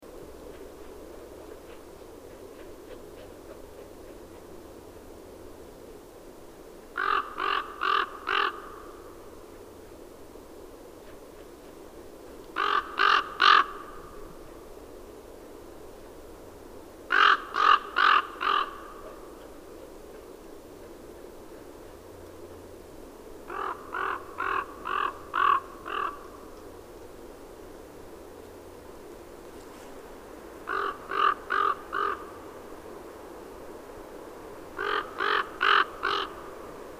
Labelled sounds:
Northern Raven (Corvus corax)
- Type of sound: alarm call, flight call
- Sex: male
- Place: Sikory by Narew river, Poland
- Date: 2012-03-04 16:00
- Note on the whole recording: Pare of birds, begining with male by the nest